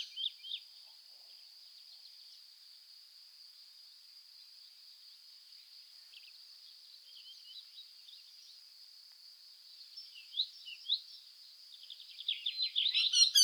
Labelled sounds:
Eurasian Wryneck (Jynx torquilla)
- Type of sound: song